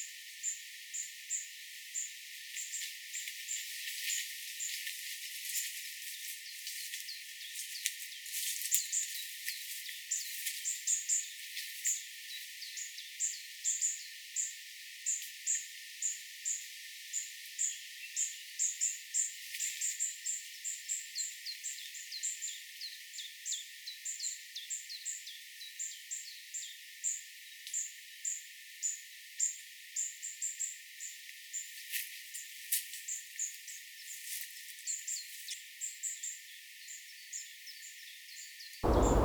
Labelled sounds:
Hawfinch (Coccothraustes coccothraustes)
- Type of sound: call